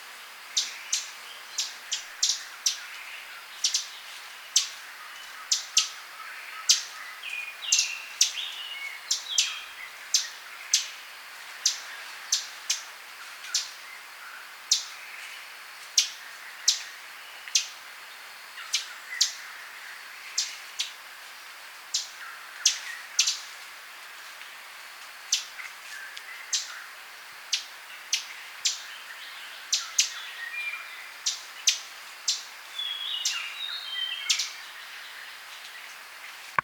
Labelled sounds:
Evergreen Forest Warbler (Bradypterus lopezi)
- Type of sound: song